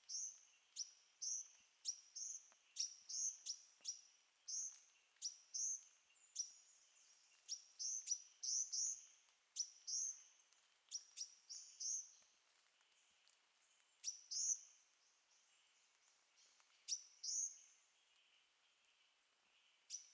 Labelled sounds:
Inland Thornbill (Acanthiza apicalis)
- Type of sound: call